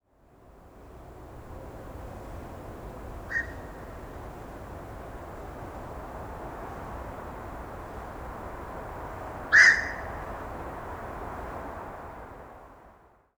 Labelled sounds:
Black-crowned Night Heron (Nycticorax nycticorax)
- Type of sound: call, flight call
- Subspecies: nycticorax
- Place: Tianlin Community, Shanghai, China
- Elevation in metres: 10
- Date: 2022-11-28 05:52